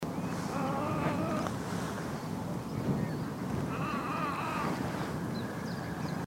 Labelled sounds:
Little Egret (Egretta garzetta)
- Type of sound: flight call
- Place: Kizil Agash NP, Azerbaijan
- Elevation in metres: -30
- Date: 2022-03-01 09:30